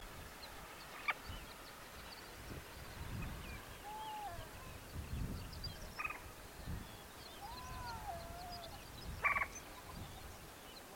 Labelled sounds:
Pallas's Sandgrouse (Syrrhaptes paradoxus)
- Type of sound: call, flight call
- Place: Baatsagaan, Bayankhongor, Mongolia
- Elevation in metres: 1300
- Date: 2017-05-26 09:00